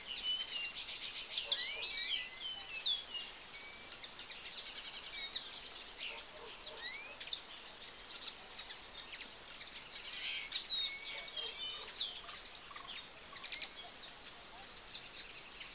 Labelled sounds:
Common Linnet (Linaria cannabina)